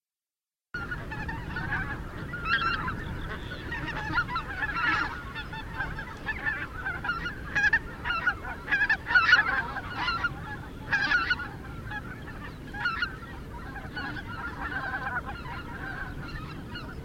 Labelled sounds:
Greater White-fronted Goose (Anser albifrons)
- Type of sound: call
- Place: NP Hortobagy, Hungary
- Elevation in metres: 110
- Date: 2010-03-19 10:43
- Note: Flock on a grassland